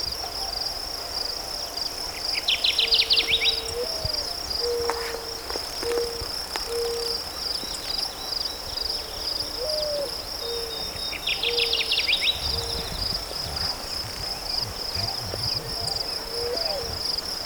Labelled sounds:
Kirtland's Warbler (Setophaga kirtlandii)
- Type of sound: song